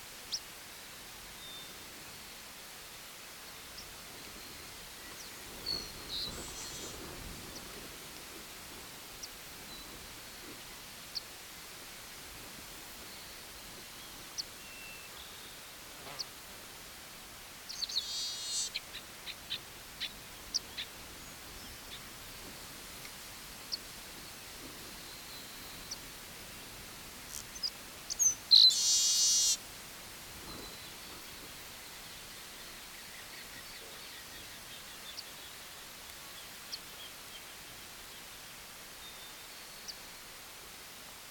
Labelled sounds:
White-browed Blackbird (Leistes superciliaris)